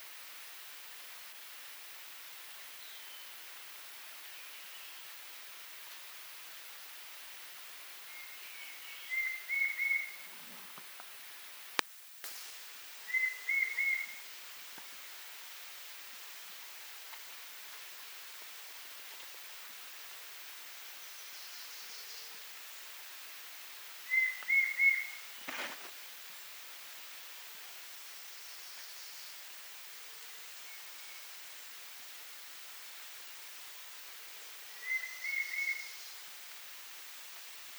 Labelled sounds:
White-bellied Antpitta (Grallaria hypoleuca)
- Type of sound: song